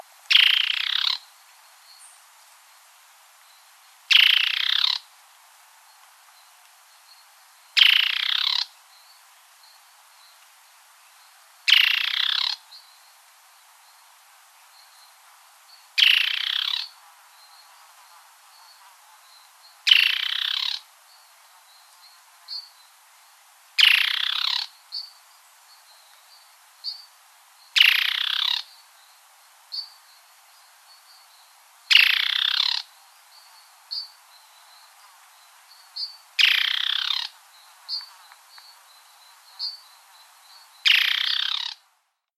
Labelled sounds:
Grey-headed Antbird (Ampelornis griseiceps)
- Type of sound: song
- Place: Reserva Bosque Hanne, Utuana, Loja, Ecuador
- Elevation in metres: 1400
- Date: 2015-01-15 09:00